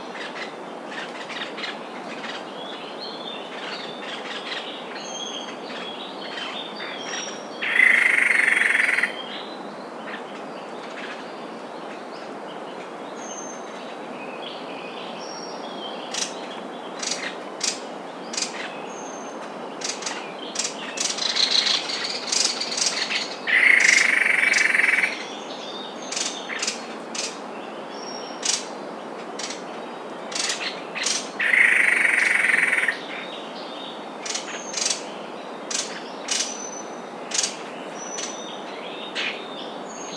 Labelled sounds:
White-bibbed Babbler (Stachyris thoracica)
- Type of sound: call
- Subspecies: thoracica
- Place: Java, Cibodas NP, between the waterfall and Botanic Gardens, Indonesia
- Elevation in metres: 1400
- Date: 2012-11-07 05:41